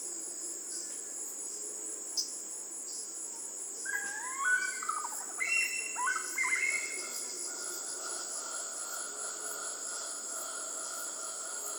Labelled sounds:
Dusky Megapode (Megapodius freycinet)
- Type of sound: song